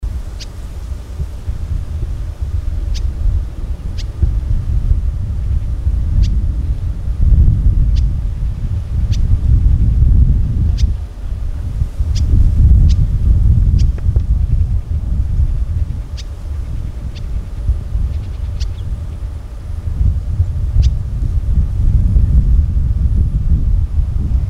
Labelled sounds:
Pacific Swallow (Hirundo tahitica)
- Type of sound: call
- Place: Turut Track, Kranji area, Singapore
- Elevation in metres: 10
- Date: 2019-02-03 15:00
- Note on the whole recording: The pacific swallow was on an overhead telephone wire